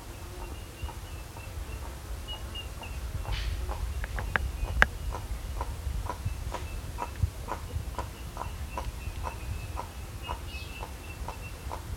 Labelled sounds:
White-throated Toucanet (Aulacorhynchus albivitta)
- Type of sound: song